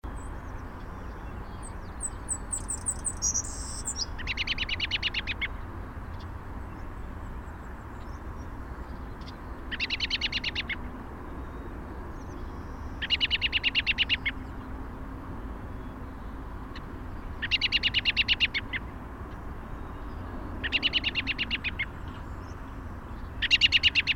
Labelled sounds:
Savannah Sparrow (Passerculus sandwichensis)
- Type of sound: song
- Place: Martindale Flats, Central Saanich, Vancouver Island, BC, Canada
- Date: 2013-03-30 08:57